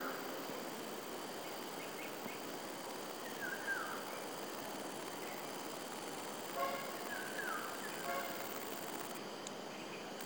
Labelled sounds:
Conocephalus melaenus
- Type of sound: calling song
- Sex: male
- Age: adult
- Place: Botanic Gardens, Singapore
- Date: 1993-03-01
- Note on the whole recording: Filename: 0596.wav; light: sunshine; tape: Sony UX-Pro90; tape no.: SO1/93:100-124; filter: microphone filter below 100 Hz; birds louder than crickets